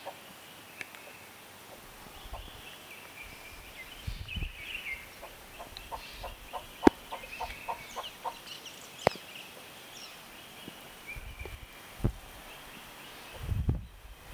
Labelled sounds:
Jackson's Hornbill (Tockus jacksoni)
- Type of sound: call
- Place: Lake Baringo cliff, Kenya
- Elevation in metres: 970
- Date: 2023-04-08 15:30